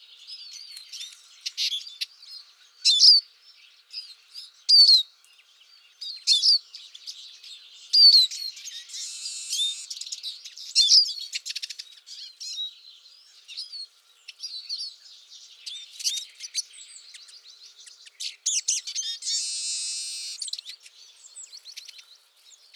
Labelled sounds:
Eurasian Siskin (Spinus spinus)